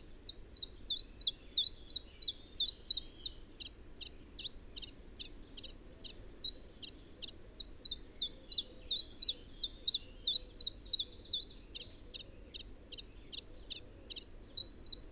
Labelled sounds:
Common Chiffchaff (Phylloscopus collybita)
- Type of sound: song